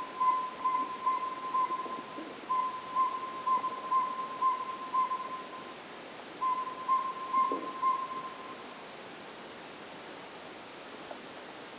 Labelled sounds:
Northern Saw-whet Owl (Aegolius acadicus)
- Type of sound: song